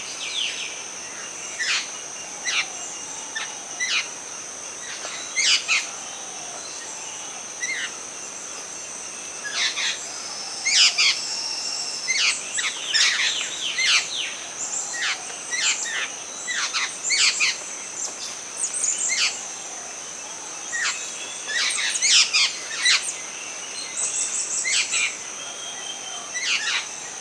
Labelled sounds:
Orange-billed Babbler (Argya rufescens)
- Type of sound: call